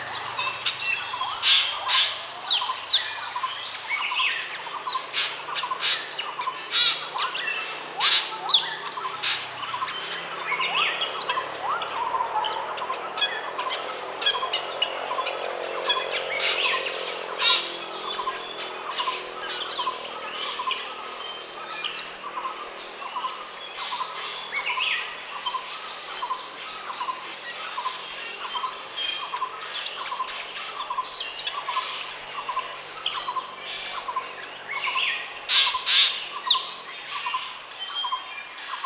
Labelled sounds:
Hair-crested Drongo (Dicrurus hottentottus)
- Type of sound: Call
- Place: Khao Yai, Nakhon Ratchasima, Thailand
- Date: 2020-01-08 09:46
- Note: A pair mobbing a Collared Owlet with a Puff-throated Bulbul catch